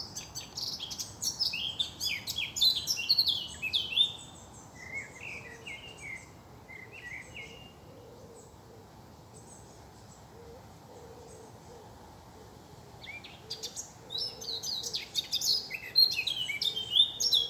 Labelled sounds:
Eurasian Blackcap (Sylvia atricapilla)
- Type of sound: dawn song